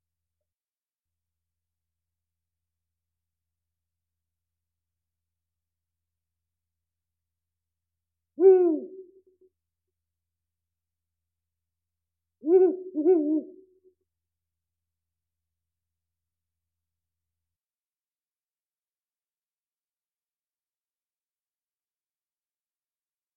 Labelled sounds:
Ural Owl (Strix uralensis)
- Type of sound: call